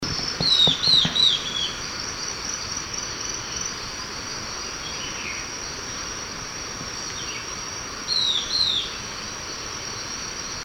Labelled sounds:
Grey-breasted Flycatcher (Lathrotriccus griseipectus)
- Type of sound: song
- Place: Guayas: Río California, Ecuador
- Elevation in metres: 350
- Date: 1992-07-14 08:31